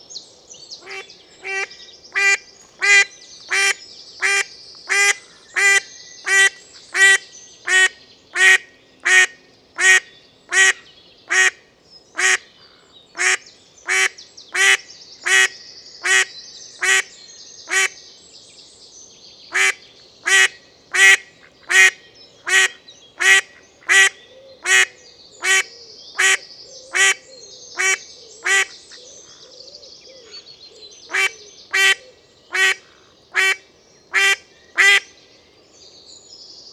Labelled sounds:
Mallard (Anas platyrhynchos)
- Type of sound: alarm call
- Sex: female
- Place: Ville-d'Avray, Hauts-de-Seine, Île-de-France, France
- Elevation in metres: 130
- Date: 2020-05-06 07:00